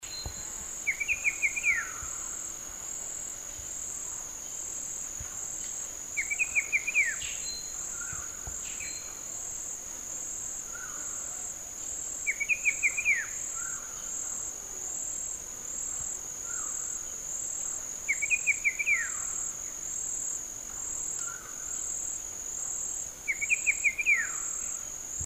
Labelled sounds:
Streak-headed Honeyeater (Pycnopygius stictocephalus)
- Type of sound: song
- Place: Brown River area, near Port Moresby, Papua New Guinea
- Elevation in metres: 50
- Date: 2009-07-02 09:00
- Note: not seen. In forest canopy. Identified by sound comparison